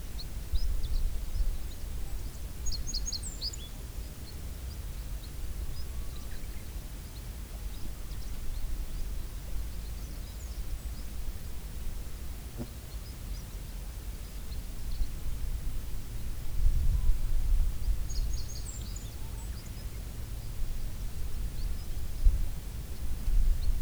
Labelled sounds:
Japanese Reed Bunting (Emberiza yessoensis)
- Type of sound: song